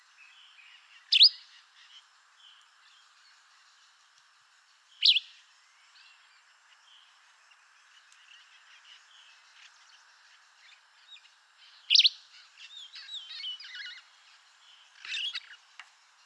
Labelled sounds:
Yellow-green Vireo (Vireo flavoviridis)
- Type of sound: song
- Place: ecoturística las Ninfas La Crucecita, Santa María Huatulco, Oaxaca, Mexico
- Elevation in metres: 30
- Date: 2023-05-18 06:08